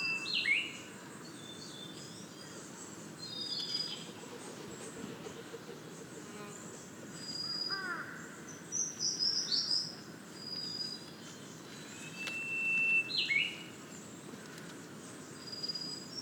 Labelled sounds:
Brown-flanked Bush Warbler (Horornis fortipes)
- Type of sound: song